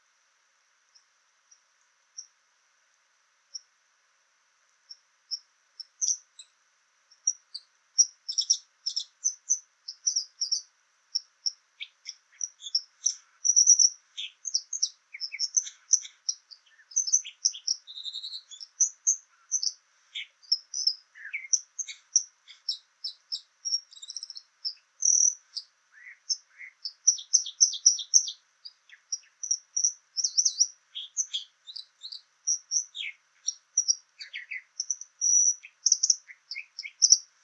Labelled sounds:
White-throated Dipper (Cinclus cinclus)
- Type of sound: song
- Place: Menétrux-en-Joux, Jura, Bourgogne-Franche-Comté, France
- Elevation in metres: 650
- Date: 2022-01-29 17:00